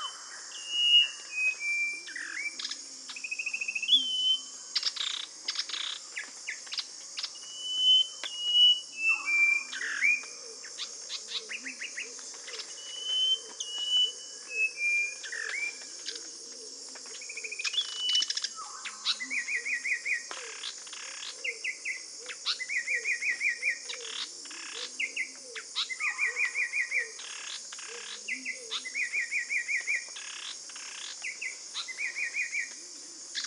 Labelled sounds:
Rusty Mouse-warbler (Origma murina)
- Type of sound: song